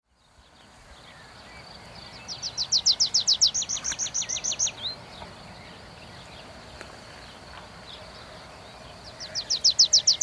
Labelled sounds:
Tree Pipit (Anthus trivialis)
- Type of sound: song
- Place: Naturpark Stromberg-Heuchelberg, Baden-Württemberg, Germany
- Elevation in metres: 380
- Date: 2015-06-01
- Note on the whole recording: Perched on small tree. Southern slope with few trees and bushes between forest and meadows / farmland. Noon. Same bird as XC247870